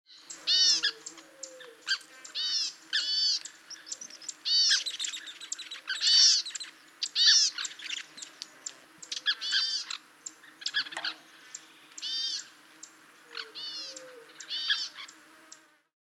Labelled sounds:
Masked Gnatcatcher (Polioptila dumicola)
- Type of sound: call
- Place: 20 km west of Taco Pozo, Salta, Argentina
- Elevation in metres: 20
- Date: 2013-10-23 17:00